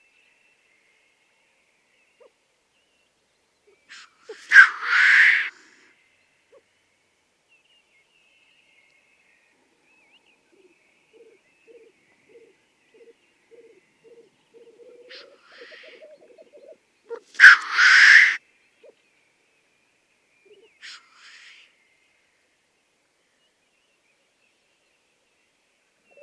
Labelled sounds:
Black Grouse (Lyrurus tetrix)